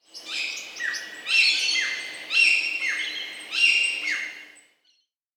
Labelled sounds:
Pacific Baza (Aviceda subcristata)
- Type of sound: call
- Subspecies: subcristata
- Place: Royal National Park, New South Wales, Australia
- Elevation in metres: 100
- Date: 2011-12-22 07:00